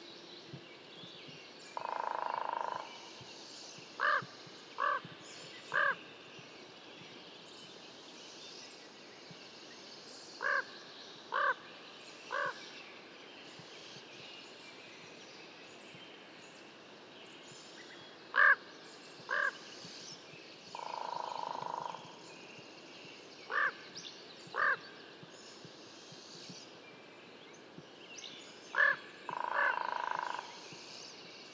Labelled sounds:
Hairy Woodpecker (Leuconotopicus villosus)